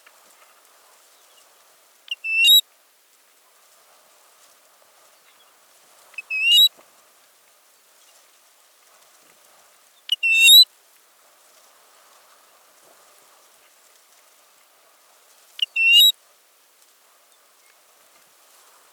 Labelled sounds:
American Golden Plover (Pluvialis dominica)
- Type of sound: call